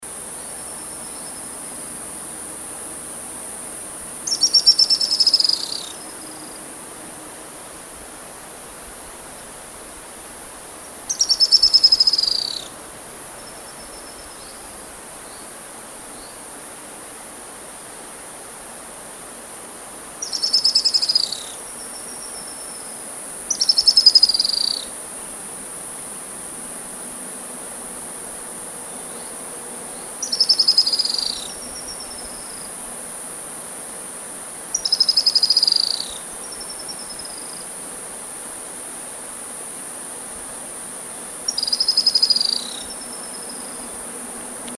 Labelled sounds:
Araucaria Tit-Spinetail (Leptasthenura setaria)
- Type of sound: song
- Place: Itamonte, Itamonte, Minas Gerais, Brazil
- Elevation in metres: 1500
- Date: 2014-09-18 10:00